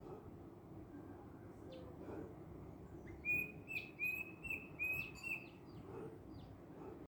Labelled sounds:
Klaas's Cuckoo (Chrysococcyx klaas)
- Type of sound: call
- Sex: male
- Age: adult
- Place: Van Riebeeckstrand, Cape Town, South Africa
- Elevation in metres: 30
- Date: 2020-12-07 10:00
- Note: Foraging in dense leaves of tree